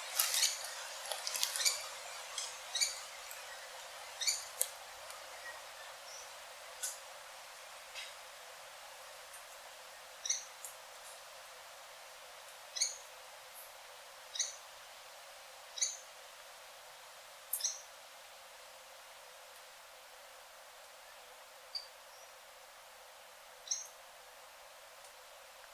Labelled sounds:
White-bellied Tody-Tyrant (Hemitriccus griseipectus)